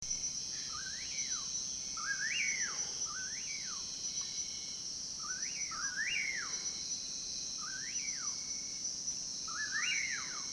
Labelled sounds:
Pauraque (Nyctidromus albicollis)
- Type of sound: call, duet
- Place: Hotel Cortijo del Lago, Santa Cruz de Yojoa, Cortés, Honduras
- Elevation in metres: 650
- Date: 2016-05-27 18:30